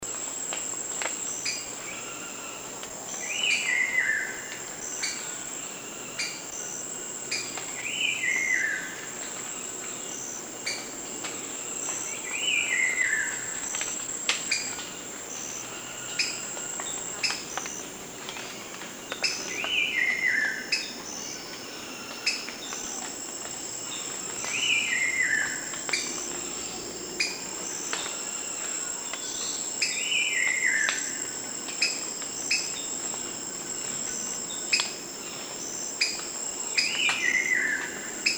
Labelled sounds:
Helmeted Pygmy Tyrant (Lophotriccus galeatus)
- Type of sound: call
- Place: São Gabriel da Cachoeira, Amazonas, Brazil
- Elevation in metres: 70
- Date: 1998-12-18 10:42
- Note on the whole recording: left bank of rio Negro - terra firme forest - different bird from that recorded in XC97586 and XC284974 - appeared identical